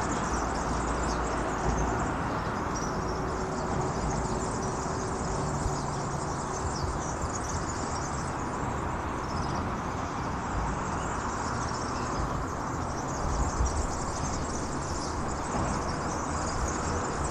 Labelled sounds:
European Serin (Serinus serinus)
- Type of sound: song